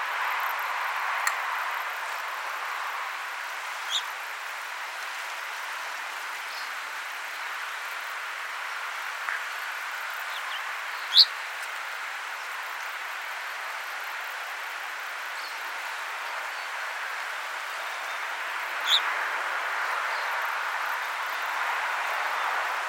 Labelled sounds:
New Zealand Pipit (Anthus novaeseelandiae)
- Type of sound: call